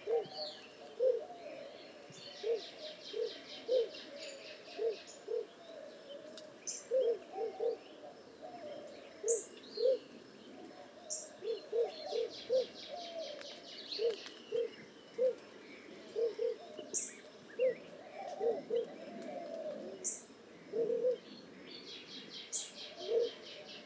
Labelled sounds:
Russet-crowned Motmot (Momotus mexicanus)